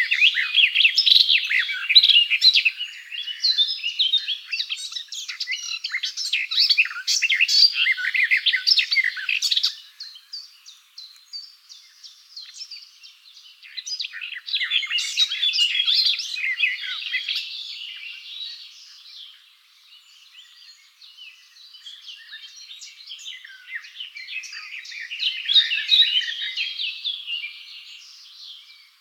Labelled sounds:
Garden Warbler (Sylvia borin)
- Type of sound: song